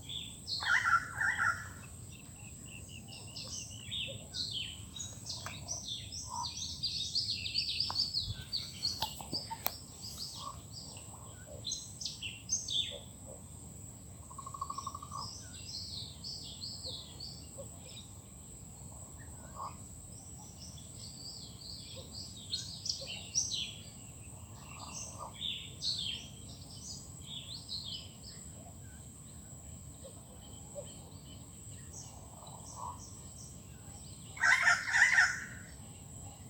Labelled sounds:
Black Butcherbird (Melloria quoyi)
- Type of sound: song